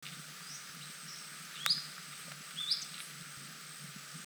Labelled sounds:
Yellow-olive Flatbill (Tolmomyias sulphurescens)
- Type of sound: song
- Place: Aquidauana, Aquidauana, Mato Grosso do Sul, Brazil
- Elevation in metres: 160
- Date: 2021-04-26 06:30